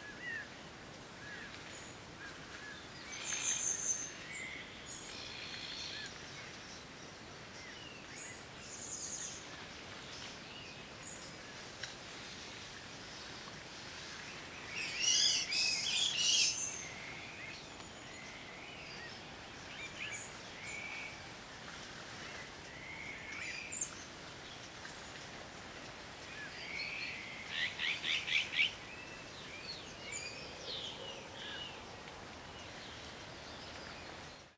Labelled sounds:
Iberian Magpie (Cyanopica cooki)